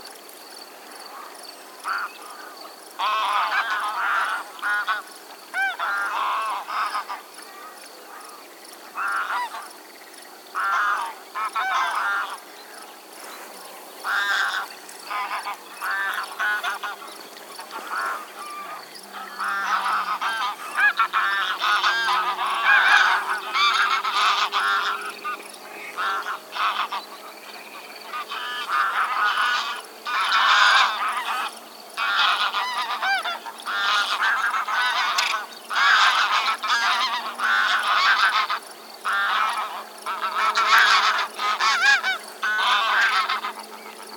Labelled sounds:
Greylag Goose (Anser anser)
- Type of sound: call
- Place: Baden-Württemberg (near Allmendingen), Tübingen, Baden-Württemberg, Germany
- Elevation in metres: 550
- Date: 2017-05-25 20:00
- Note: Processing: low noise reduction and normalization; Habitat: wetlands; Behaviour: about 20 Individuals swimming on the water and calling; ; ; Recording device: Roland wave/mp3-recorder R-05